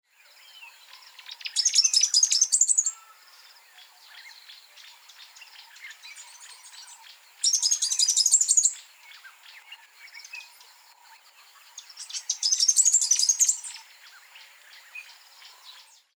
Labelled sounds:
Red-chested Sunbird (Cinnyris erythrocercus)
- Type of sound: song
- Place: Queen Elizabeth National Park, Bushenyi, Western Region, Uganda
- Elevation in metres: 950
- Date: 2015-03-04 06:16
- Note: Habitat: garden, shrubland